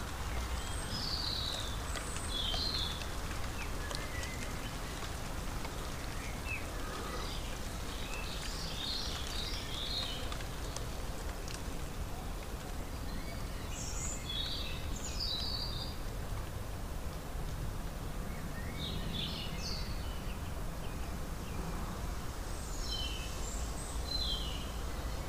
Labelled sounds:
European Robin (Erithacus rubecula)
- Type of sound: song
- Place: Roosendaal, Roosendaal, Noord-Brabant, Netherlands
- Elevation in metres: 10
- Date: 2020-03-14 19:09